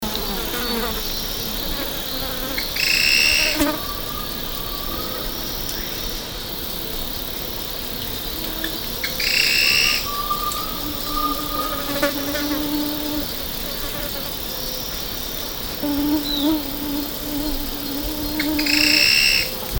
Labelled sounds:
Snethlage's Tody-Tyrant (Hemitriccus minor)
- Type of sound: song
- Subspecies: snethlageae
- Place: Dekma, Santa Cruz, Bolivia
- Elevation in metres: 220
- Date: 2017-09-15 15:00